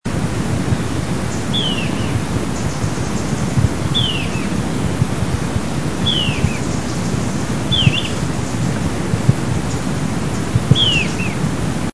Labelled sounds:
Euler's Flycatcher (Lathrotriccus euleri)
- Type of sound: song
- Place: Serra de Baturité, Ceará, Brazil
- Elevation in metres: 800
- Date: 2003-08-02